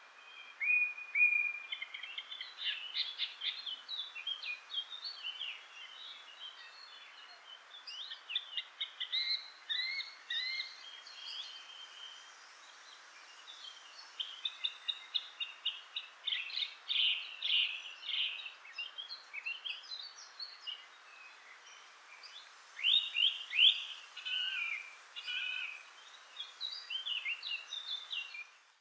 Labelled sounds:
Song Thrush (Turdus philomelos)
- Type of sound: song